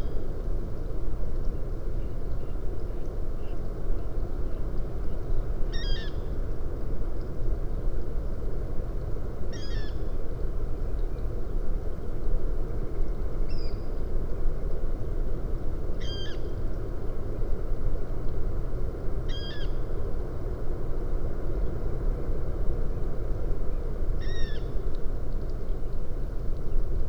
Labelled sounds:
Water Rail (Rallus aquaticus)
- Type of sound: call